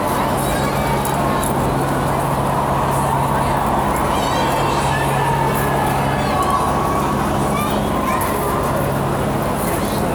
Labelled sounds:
Silver Gull (Chroicocephalus novaehollandiae)
- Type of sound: call